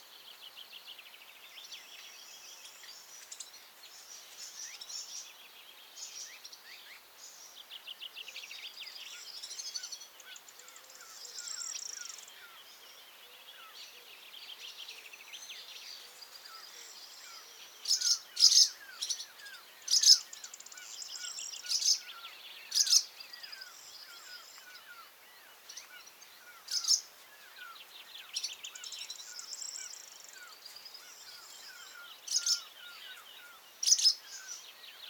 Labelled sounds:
Barn Swallow (Hirundo rustica)